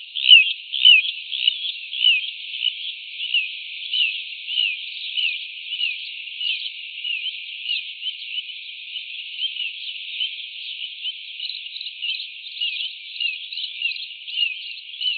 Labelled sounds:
Little Ringed Plover (Charadrius dubius)